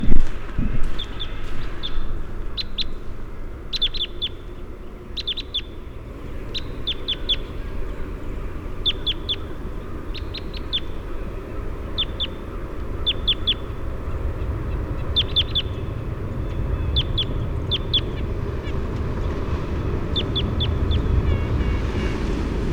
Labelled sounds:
Red Crossbill (Loxia curvirostra)
- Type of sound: call
- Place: Marsh-Billings-Rockefeller NHP, Woodstock, Windsor County, Vermont, United States
- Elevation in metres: 300
- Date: 2015-04-16 08:30
- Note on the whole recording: Typed by Matt Young. He wrote: Kinked Type 2, Type 10, Type 10/7….and chittoo calls from begging young. Can't rule out a type 1 in here as well